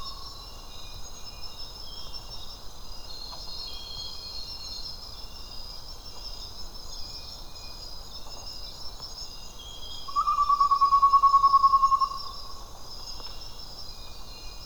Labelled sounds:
Amazonian Pygmy Owl (Glaucidium hardyi)
- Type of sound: song